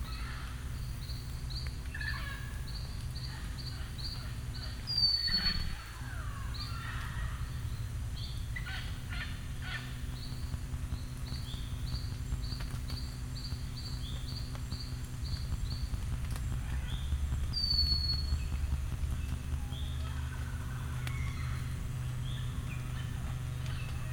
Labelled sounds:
Southern Nightingale-Wren (Microcerculus marginatus)
- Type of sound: song